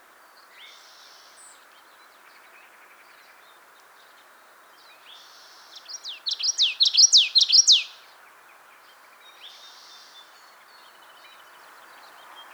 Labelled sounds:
Common Yellowthroat (Geothlypis trichas)
- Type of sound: song